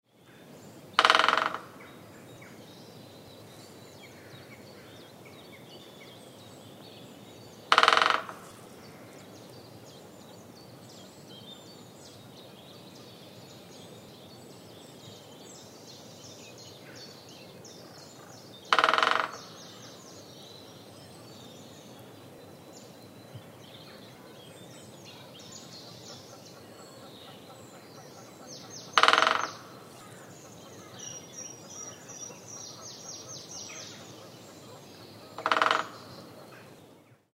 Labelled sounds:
Great Spotted Woodpecker (Dendrocopos major)
- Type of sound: drumming
- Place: Land van Hein eo, Meijendel, Wassenaar, ZH, Netherlands
- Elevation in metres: 7
- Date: 2011-05-04 06:55
- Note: [52.127, 4.336]